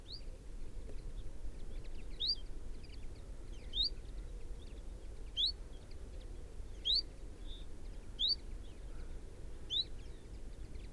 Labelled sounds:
Common Chiffchaff (Phylloscopus collybita)
- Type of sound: call
- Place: Ryedale District (near East Lutton), North Yorkshire, England, United Kingdom
- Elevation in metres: 90
- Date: 2013-09-22 06:52